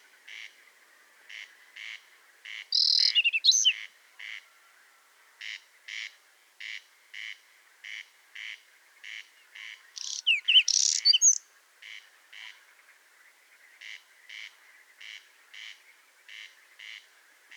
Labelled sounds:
Whinchat (Saxicola rubetra)
- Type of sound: song